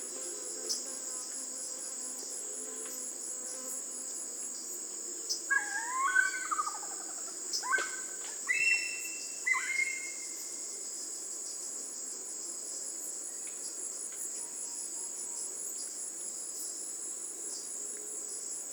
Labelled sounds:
Dusky Megapode (Megapodius freycinet)
- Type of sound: song